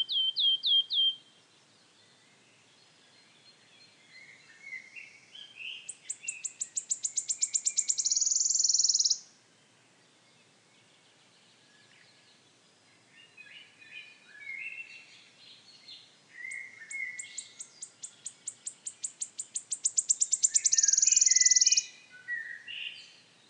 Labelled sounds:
Wood Warbler (Phylloscopus sibilatrix)
- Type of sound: song